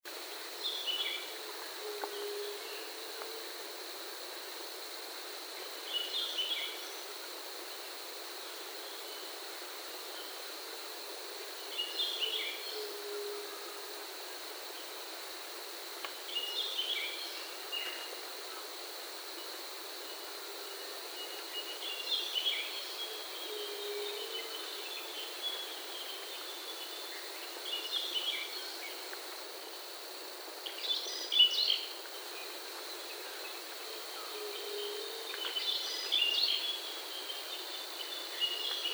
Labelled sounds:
Black-headed Nightingale-Thrush (Catharus mexicanus)
- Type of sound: song
- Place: Tamaulipas, Rancho del Cielo, Mexico
- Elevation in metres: 1100
- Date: 1989-08-14
- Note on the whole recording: Songs from two birds